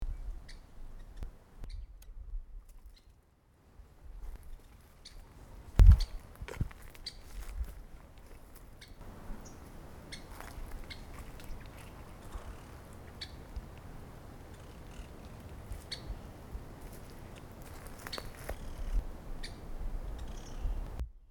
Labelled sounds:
Freckle-breasted Woodpecker (Dendrocopos analis)
- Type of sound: call
- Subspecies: analis
- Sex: female, male
- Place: Kutuh, Badung, Bali, Indonesia
- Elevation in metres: 80
- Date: 2014-10-10 16:00
- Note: In a bushy dry area with a few trees scattered. Male and female seen at short distance. The weak "purring" sounds are a part of the contact calls. Some intervals and records imperfections shortened